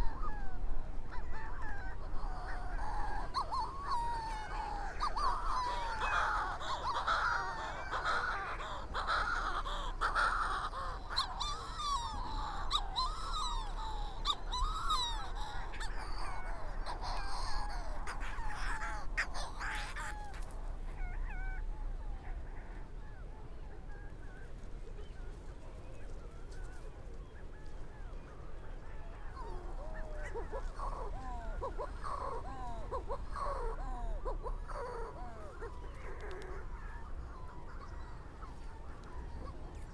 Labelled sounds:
Manx Shearwater (Puffinus puffinus)
- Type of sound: call